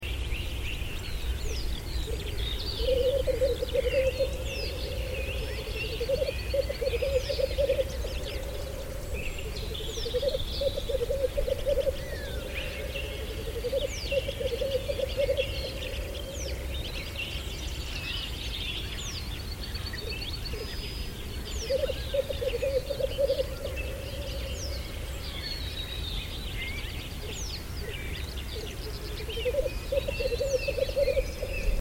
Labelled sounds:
Black Grouse (Lyrurus tetrix)
- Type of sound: song
- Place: Knyszyn Forest, Poland
- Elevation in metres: 150
- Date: 2013-04-15 05:30